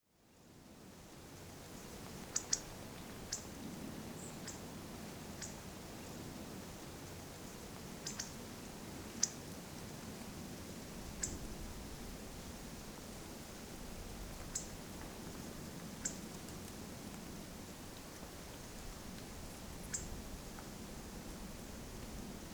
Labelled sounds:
Hawfinch (Coccothraustes coccothraustes)
- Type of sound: alarm call
- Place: Naturpark Stromberg-Heuchelberg, Baden-Württemberg, Germany
- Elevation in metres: 320
- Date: 2016-12-10 14:00
- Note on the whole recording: Perched on tall deciduous tree, probably calling at me. Mixed forest